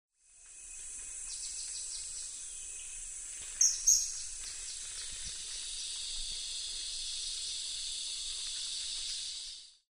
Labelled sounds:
Shining-blue Kingfisher (Alcedo quadribrachys)
- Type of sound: call
- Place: Ankasa NR, Ghana
- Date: 2022-03-25 08:00